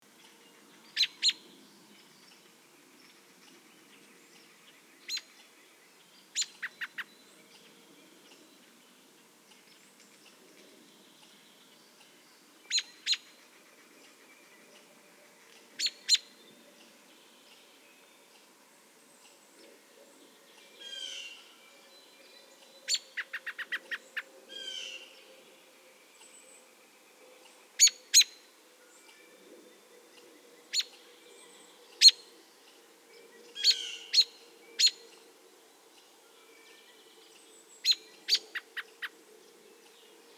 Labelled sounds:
American Robin (Turdus migratorius)
- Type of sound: call, song
- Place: Miesville Ravine Park Reserve, Goodhue County, Minnesota, United States
- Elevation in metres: 220
- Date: 2014-04-18 07:30
- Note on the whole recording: Calls followed by whisper song from top of a leafless tree along trail. Overcast and cold. Recorded with homemade parabolic reflector and Sony PCM-M10. HPF